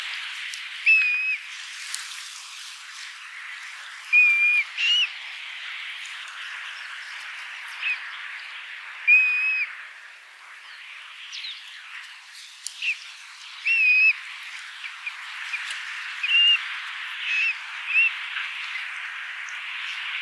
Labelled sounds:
Grey Plover (Pluvialis squatarola)
- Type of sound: call
- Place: Hyères, Var, Provence-Alpes-Côte d'Azur, France
- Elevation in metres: 0
- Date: 2017-03-15 07:00